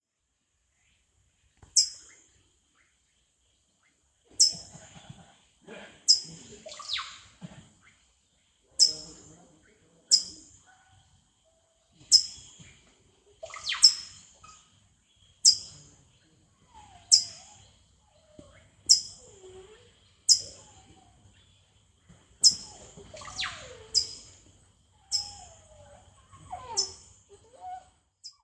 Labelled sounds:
Masked Crimson Tanager (Ramphocelus nigrogularis)
- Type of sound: alarm call, call
- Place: Centro Agroforestal Guayuyaco, Piamonte, Cauca, Colombia
- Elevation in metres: 300
- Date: 2019-04-30 16:00
- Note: Un individuo adulto en jardín construyendo nido